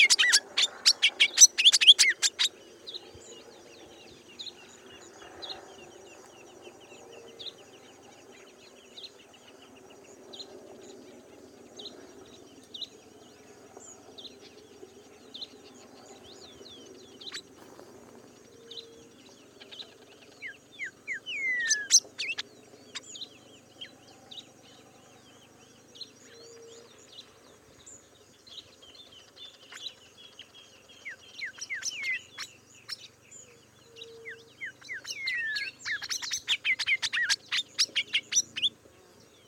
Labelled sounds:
Blue-grey Saltator (Saltator coerulescens)